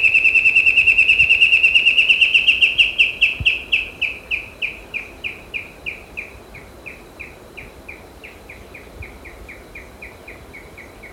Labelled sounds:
Tyrannine Woodcreeper (Dendrocincla tyrannina)
- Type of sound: song